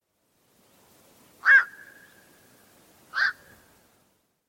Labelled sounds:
Black-crowned Night Heron (Nycticorax nycticorax)
- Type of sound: flight call
- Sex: female, male
- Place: Mézières-en-Brenne, Indre, Centre, France
- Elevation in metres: 100
- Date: 2015-07-25 21:30